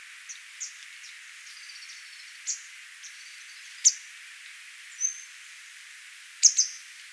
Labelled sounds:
White Wagtail (Motacilla alba)
- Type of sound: call
- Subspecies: baicalensis
- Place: Rechka Mishiha village at Baikal Ringing Station, Tankhoy, Irkutsk, Russian Federation
- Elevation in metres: 461
- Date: 2018-05-27 10:11